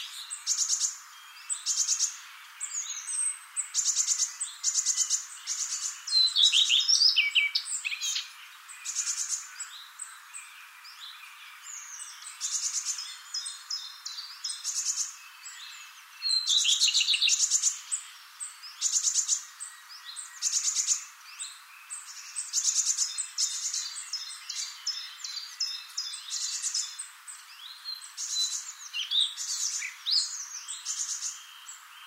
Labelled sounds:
Common Redstart (Phoenicurus phoenicurus)
- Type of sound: song